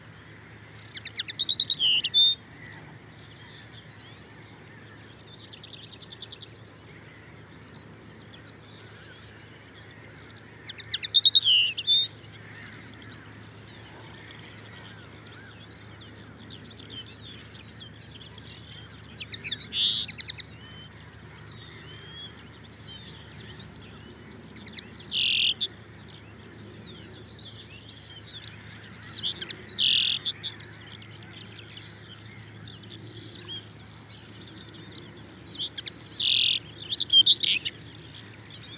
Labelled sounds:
Common Linnet (Linaria cannabina)
- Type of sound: song
- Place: Arrondissement d'Abbeville (near Saint-Quentin-en-Tourmont), Somme, Hauts-de-France, France
- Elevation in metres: 0
- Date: 2023-04-24 10:00